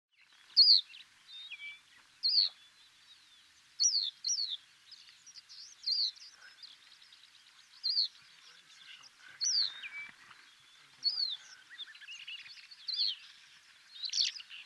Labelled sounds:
Red-capped Lark (Calandrella cinerea)
- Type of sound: song
- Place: Engikaret Lark plains, Arusha, Tanzania
- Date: 2019-10-30 09:00
- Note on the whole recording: Song in display flight